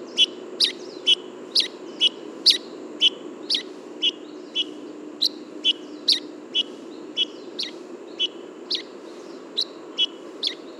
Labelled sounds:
Black Bulbul (Hypsipetes leucocephalus)